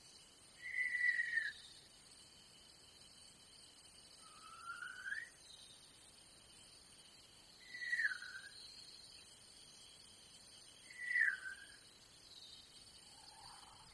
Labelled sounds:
Rufous-tailed Shama (Copsychus pyrropygus)
- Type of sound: song